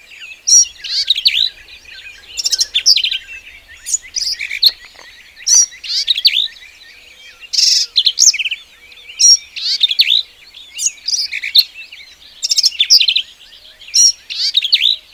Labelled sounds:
Black-capped Vireo (Vireo atricapilla)
- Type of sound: song